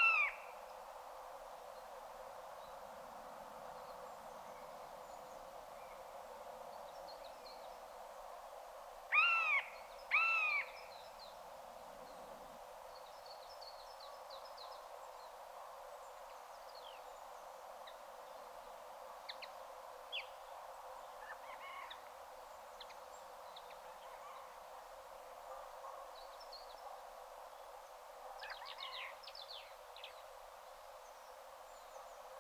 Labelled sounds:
Eurasian Jay (Garrulus glandarius)